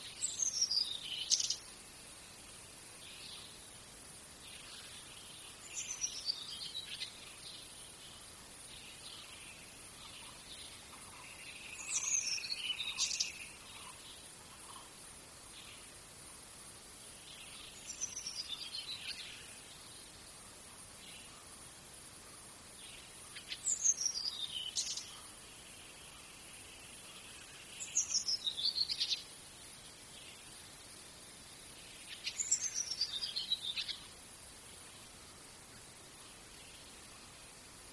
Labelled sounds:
Fulvous-chested Jungle Flycatcher (Cyornis olivaceus)
- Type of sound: song